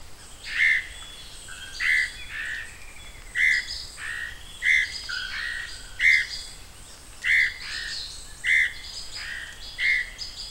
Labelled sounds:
Spot-breasted Antvireo (Dysithamnus stictothorax)
- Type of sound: call
- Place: Ubatuba - Folha Seca road, Sao Paulo, Brazil
- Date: 2004-07-23 09:15
- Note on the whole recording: ID certainty 100%. (Archiv. tape 323 side A track 22 seq. A)